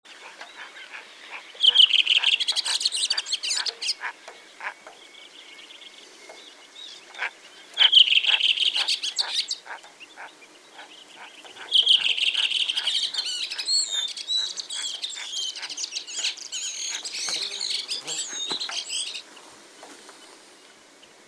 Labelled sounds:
Redwing (Turdus iliacus)
- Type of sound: song
- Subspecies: coburni
- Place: Mývatn, Iceland
- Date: 2010-06-03 22:00